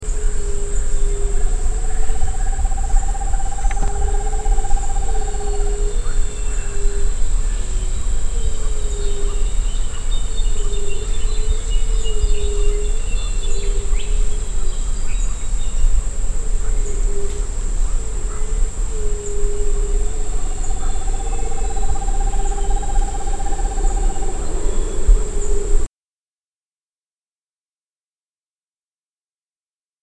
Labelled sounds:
Middle American Screech Owl (Megascops guatemalae)
- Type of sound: song
- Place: Mexico, Oaxaca, Pluma Hidalgo
- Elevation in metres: 1000
- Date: 2012-03-05 17:20
- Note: two responding at each other during day time